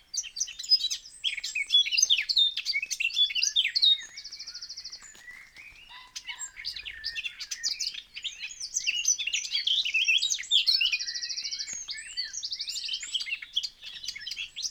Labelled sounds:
Eurasian Blackcap (Sylvia atricapilla)
- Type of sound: song